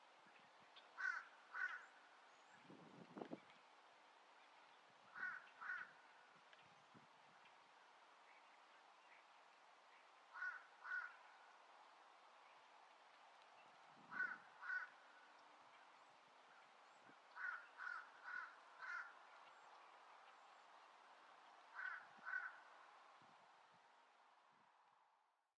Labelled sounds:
Fish Crow (Corvus ossifragus)
- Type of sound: call